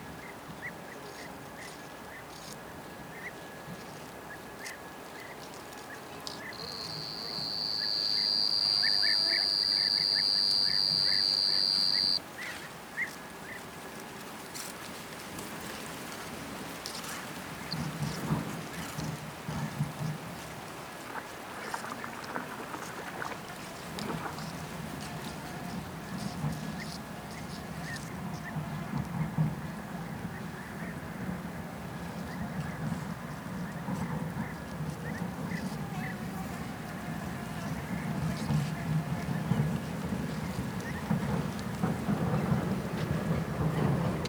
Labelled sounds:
Striped Marsh-cricket (Pteronemobius lineolatus)
- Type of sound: calling song